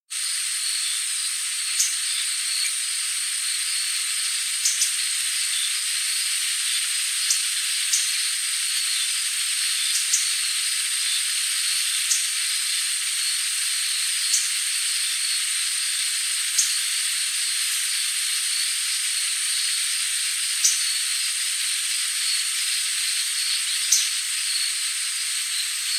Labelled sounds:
Indigo Bunting (Passerina cyanea)
- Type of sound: call
- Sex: male
- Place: Palo Verde Ecological Reserve, Blythe, Riverside County, California, United States
- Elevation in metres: 90
- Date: 2015-08-06 06:30
- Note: Same individual as XC291514. Amplification, low and high pass filters used in Audacity